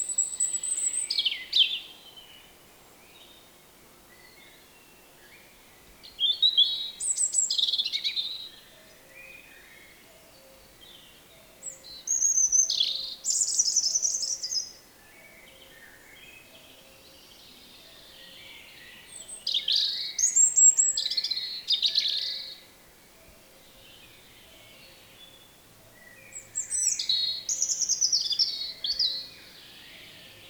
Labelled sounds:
European Robin (Erithacus rubecula)
- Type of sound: song